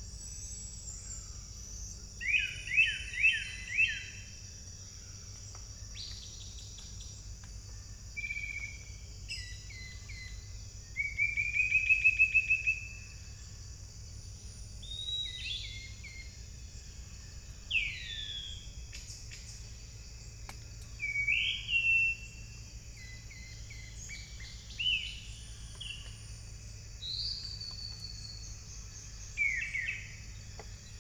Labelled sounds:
Lawrence's Thrush (Turdus lawrencii)
- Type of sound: song